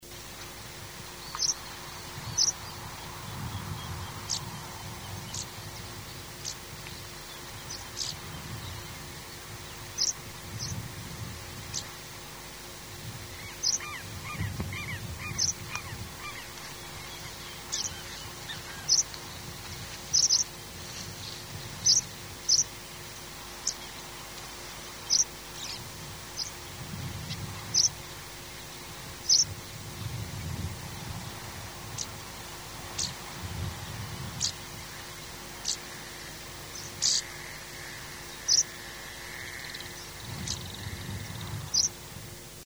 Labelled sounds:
Correndera Pipit (Anthus correndera)
- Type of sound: flight call
- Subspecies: correndera
- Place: Buenos Aires: Gral Lavalle, Argentina
- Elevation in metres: 1
- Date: 1984-02-24
- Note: Group